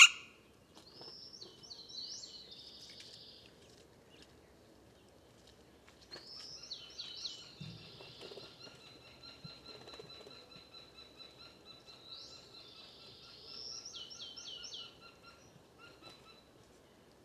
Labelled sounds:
Gila Woodpecker (Melanerpes uropygialis)